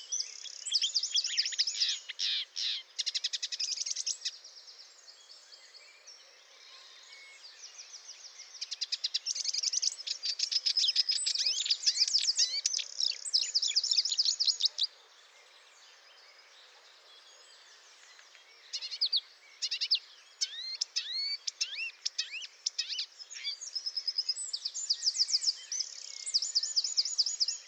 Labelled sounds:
Marsh Warbler (Acrocephalus palustris)